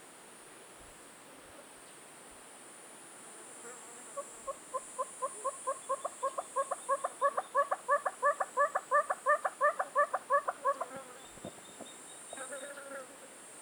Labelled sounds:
Northern Red-billed Hornbill (Tockus erythrorhynchus)
- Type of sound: song